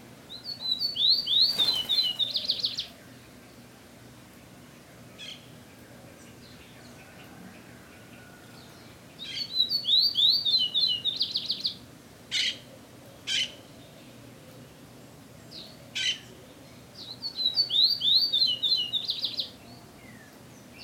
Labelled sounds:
Morelet's Seedeater (Sporophila morelleti)
- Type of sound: song